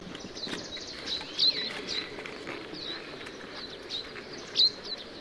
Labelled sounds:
Yemen Serin (Crithagra menachensis)
- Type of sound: call
- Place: Dhofar, Tawi Atayr, Oman
- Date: 2009-12-31 13:20